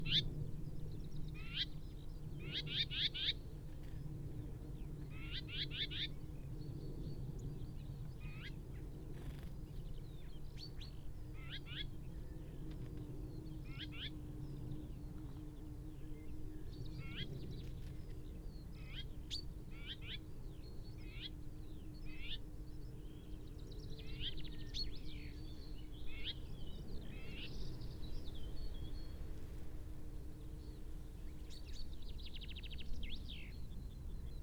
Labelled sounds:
Common Whitethroat (Curruca communis)
- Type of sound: call
- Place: Ryedale District (near West Heslerton), North Yorkshire, England, United Kingdom
- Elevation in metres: 170
- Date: 2016-05-09 07:15